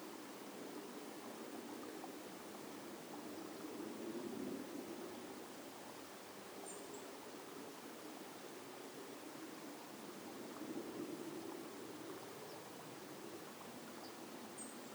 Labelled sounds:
European Robin (Erithacus rubecula)
- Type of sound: call